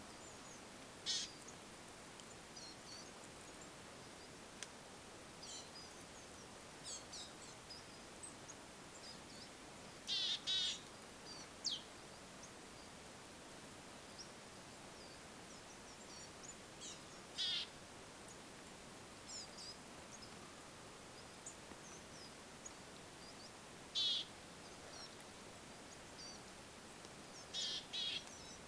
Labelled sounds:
Willow Tit (Poecile montanus)
- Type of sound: alarm call